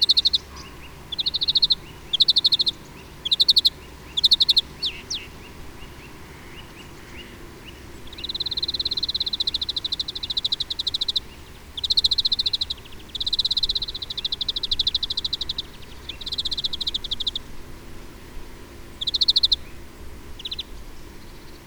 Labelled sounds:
European Greenfinch (Chloris chloris)
- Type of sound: song